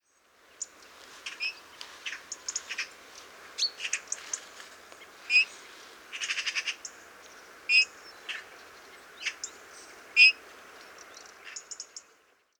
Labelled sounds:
Eurasian Bullfinch (Pyrrhula pyrrhula)
- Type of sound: call
- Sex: female
- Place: Egmond-Binnen, Bergen, North Holland, Netherlands
- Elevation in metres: 10
- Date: 2020-11-09 8:54